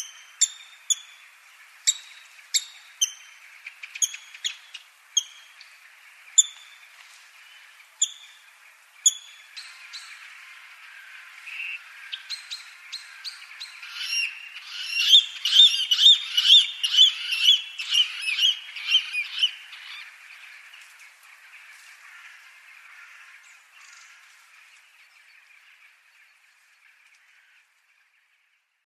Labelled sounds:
Water Rail (Rallus aquaticus)
- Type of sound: call